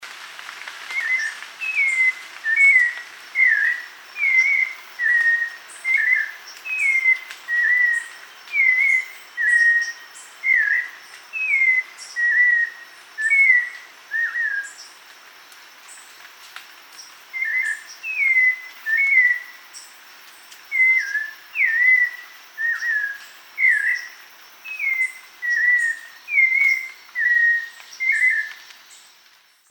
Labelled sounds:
White-necked Thrush (Turdus albicollis)
- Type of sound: song
- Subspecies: crotopezus
- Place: Jaqueira Private Reserve, State of Pernambuco, Brazil
- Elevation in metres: 700
- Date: 2004-03-23 06:39